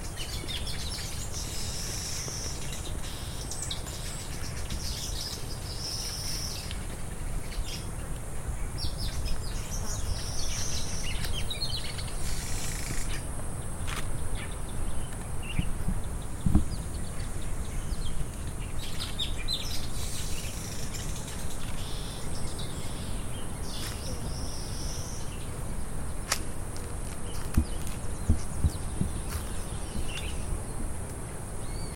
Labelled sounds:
Village Weaver (Ploceus cucullatus)
- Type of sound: song